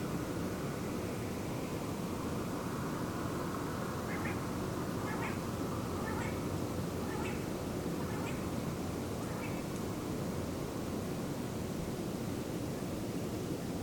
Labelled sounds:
Common Quail (Coturnix coturnix)
- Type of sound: nocturnal flight call
- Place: Moeskroen, Henegouwen, Waals Gewest, Belgium
- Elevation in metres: 30
- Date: 2020-05-21 02:59